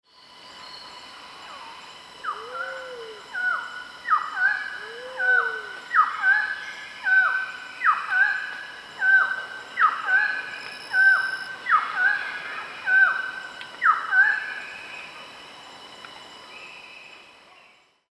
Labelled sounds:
New Guinea Friarbird (Philemon novaeguineae)
- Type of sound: song
- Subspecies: jobiensis
- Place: Nekiei, Wario River, East Sepik Province, Papua New Guinea
- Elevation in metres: 100
- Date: 2011-02-26 11:15